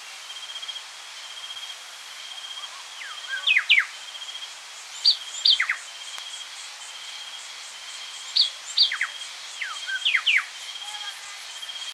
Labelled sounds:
Moustached Wren (Pheugopedius genibarbis)
- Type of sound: song